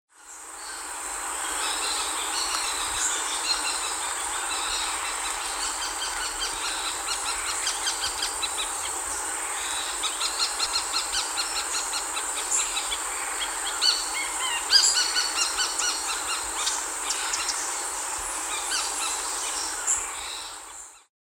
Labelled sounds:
Grey-capped Flycatcher (Myiozetetes granadensis)
- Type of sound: alarm call
- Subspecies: occidentalis
- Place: Esmeraldas: Playa de Oro, village and vicinity, Río Santiago, Ecuador
- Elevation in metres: 60